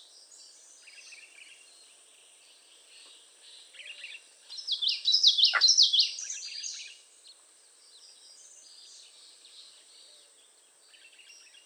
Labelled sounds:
Common Yellowthroat (Geothlypis trichas)
- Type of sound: song